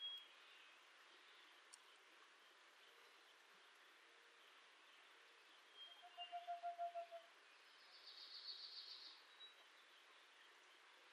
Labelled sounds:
Whiskered Screech Owl (Megascops trichopsis)
- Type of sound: song